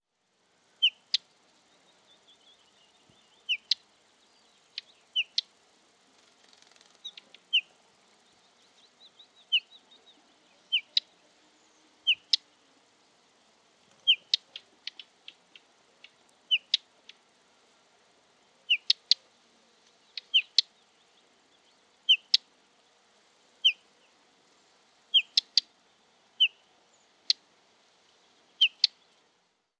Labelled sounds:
Whinchat (Saxicola rubetra)
- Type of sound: alarm call
- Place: Storavan, Stöcke, Umeå Municipality, Västerbottens län, Sweden
- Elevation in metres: 10
- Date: 2021-07-04 09:00